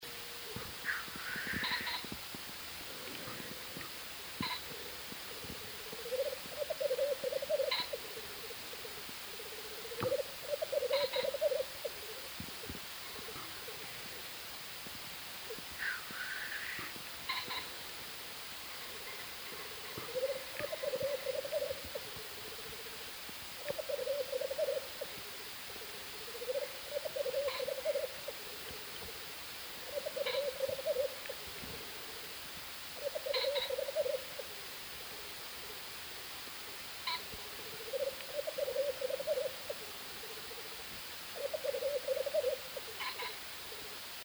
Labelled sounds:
Black Grouse (Lyrurus tetrix)
- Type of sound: song
- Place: Allenheads, Northumberland, United Kingdom
- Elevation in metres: 350
- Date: 2011-02-22 11:30
- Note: a bit distant